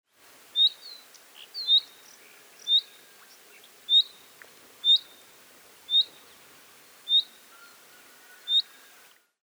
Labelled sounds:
Common Redstart (Phoenicurus phoenicurus)
- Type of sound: call
- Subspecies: phoenicurus
- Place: Korgalzhyn, Akmola, Kazakhstan
- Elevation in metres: 320
- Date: 2013-05-03 15:20